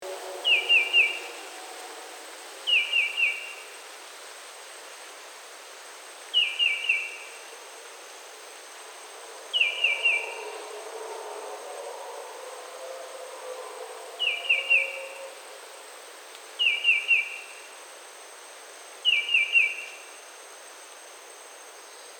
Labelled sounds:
Green Shrike-Vireo (Vireolanius pulchellus)
- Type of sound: song
- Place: Pipeline Road, Colon, Panama
- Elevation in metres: 50
- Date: 2009-03-19 10:00